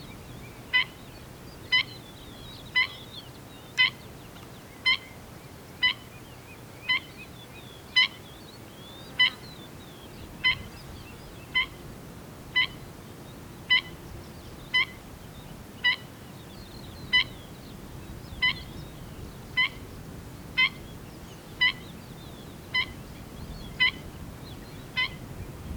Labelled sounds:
Black-winged Stilt (Himantopus himantopus)
- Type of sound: call